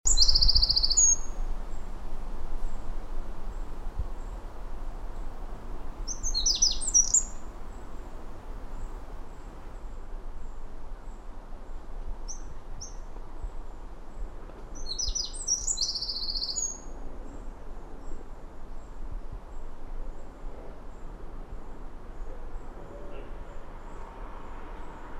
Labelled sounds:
Eurasian Wren (Troglodytes troglodytes)
- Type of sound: song
- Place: Withdean Stadium area, Brighton, United Kingdom
- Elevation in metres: 80
- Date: 2010-08-14 08:30